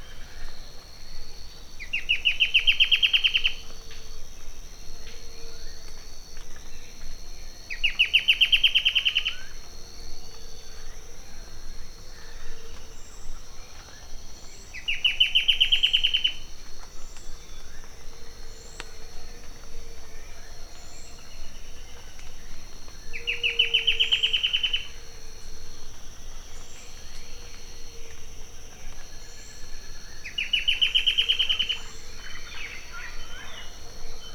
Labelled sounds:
Dusky Antbird (Cercomacroides tyrannina)
- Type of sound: song
- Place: Pooks Hill Lodge (near Springfield), Cayo District, Belize
- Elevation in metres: 90
- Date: 2023-04-22 06:02